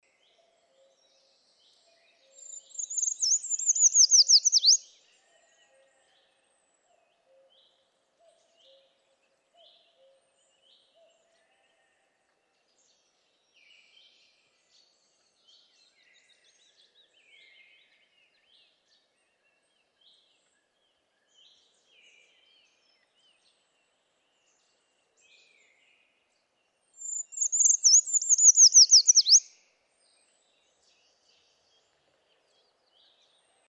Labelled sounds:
Eurasian Treecreeper (Certhia familiaris)
- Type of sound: song
- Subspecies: britannica
- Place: Longridge Fell, Dutton, Lancashire, England, United Kingdom
- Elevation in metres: 320
- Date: 2020-06-08 07:00
- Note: Same individual as XC570592